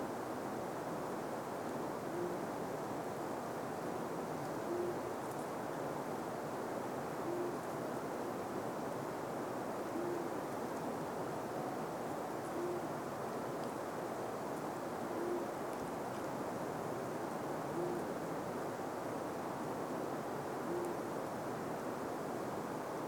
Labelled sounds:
Long-eared Owl (Asio otus)
- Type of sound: song